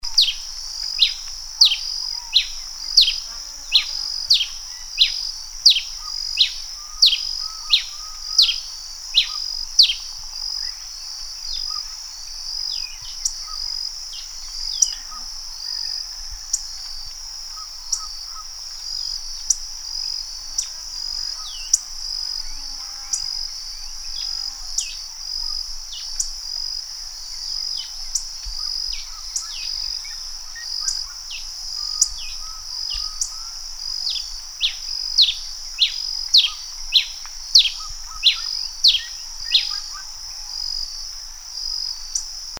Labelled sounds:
Grey Pileated Finch (Coryphospingus pileatus)
- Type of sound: canto/chamado
- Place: Área 3 - Consultoria Terracal, Guadalupe-PI, Piauí, Brazil
- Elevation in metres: 180
- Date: 2015-03-16 06:15